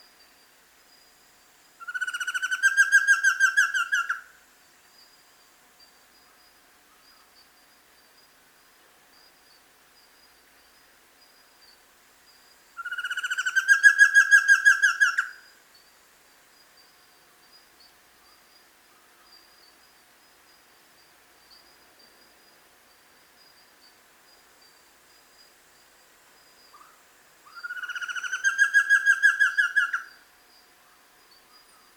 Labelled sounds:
Giant Antshrike (Batara cinerea)
- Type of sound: song
- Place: Doutor Pedrinho, Santa Catarina, Brazil
- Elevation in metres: 500
- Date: 2015-01-07 14:53